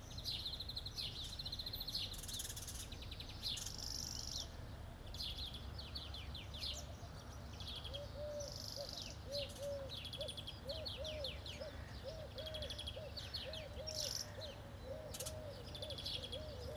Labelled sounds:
European Greenfinch (Chloris chloris)
- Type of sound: song
- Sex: male
- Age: adult
- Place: 10 - 15 (near Yeroskipou), Paphos, Cyprus
- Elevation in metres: 10
- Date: 2023-04-17 06:00
- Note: Song phrases from bird in trees by open area